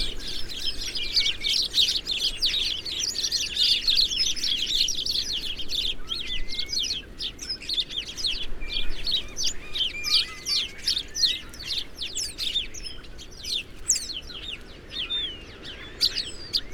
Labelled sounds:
Common Starling (Sturnus vulgaris)
- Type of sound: call